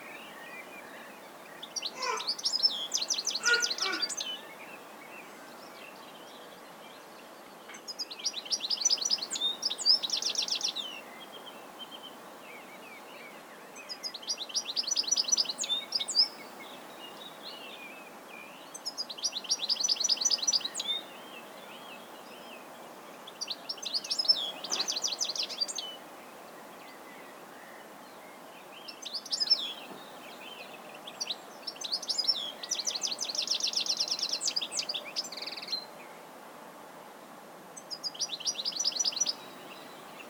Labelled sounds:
European Goldfinch (Carduelis carduelis)
- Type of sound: song